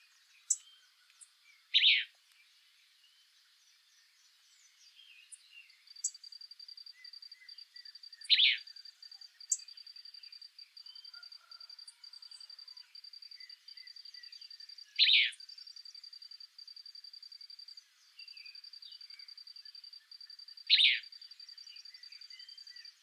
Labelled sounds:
Lesser Elaenia (Elaenia chiriquensis)
- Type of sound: call
- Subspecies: albivertex
- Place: La Chonta (near Pucabamba), Chinchipe, Zamora Chinchipe, Ecuador
- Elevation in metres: 1200
- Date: 2021-07-18 06:30